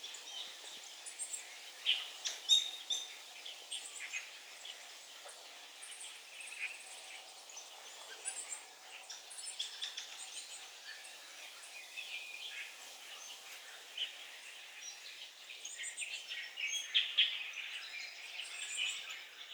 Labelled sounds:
Yellow-bellied Tit (Pardaliparus venustulus)
- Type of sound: call